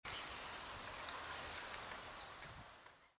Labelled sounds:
Common Swift (Apus apus)
- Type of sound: flight call
- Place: Colina do Sagrado Coração de Jesus, São Vicente, Braga, Portugal
- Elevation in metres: 240
- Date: 2022-07-01 12:11